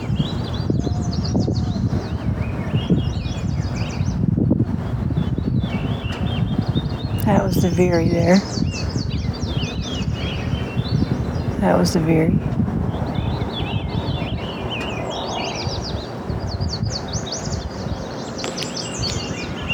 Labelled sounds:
Veery (Catharus fuscescens)
- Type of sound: song